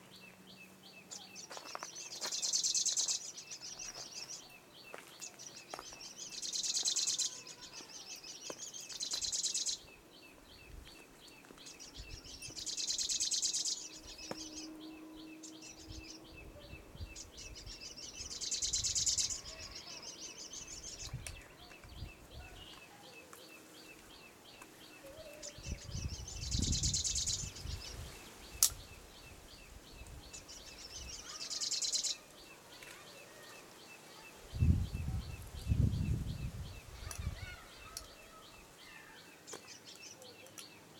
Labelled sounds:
Grey-breasted Prinia (Prinia hodgsonii)
- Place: Hallimala, Ramanagara, Karnataka, India
- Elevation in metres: 850
- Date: 2012-08-04